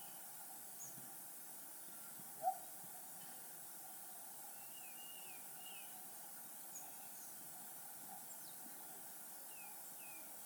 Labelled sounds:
Hawfinch (Coccothraustes coccothraustes)
- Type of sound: call